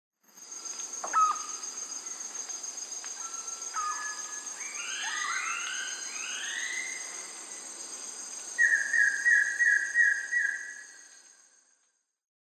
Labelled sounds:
Black-faced Cotinga (Conioptilon mcilhennyi)
- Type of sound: flight call, song
- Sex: female, male
- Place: Senador Guiomard, Acre, Brazil
- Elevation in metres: 180
- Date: 2013-07-15 18:30